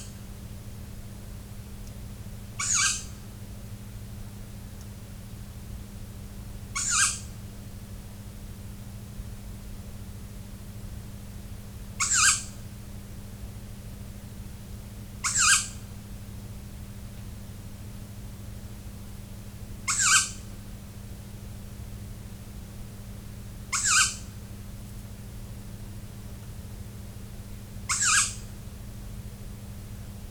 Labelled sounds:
Tawny Owl (Strix aluco)
- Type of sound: begging call